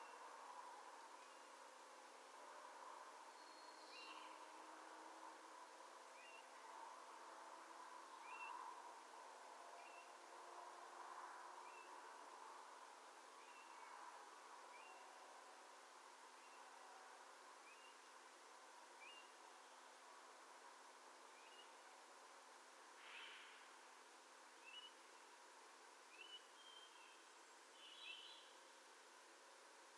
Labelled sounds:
Eurasian Stone-curlew (Burhinus oedicnemus)
- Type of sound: nocturnal flight call